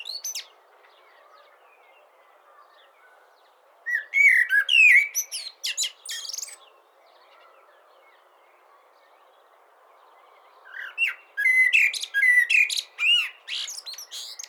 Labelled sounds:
Common Blackbird (Turdus merula)
- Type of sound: song